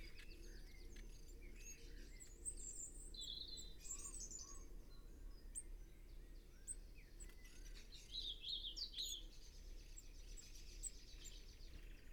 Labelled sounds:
Coal Tit (Periparus ater)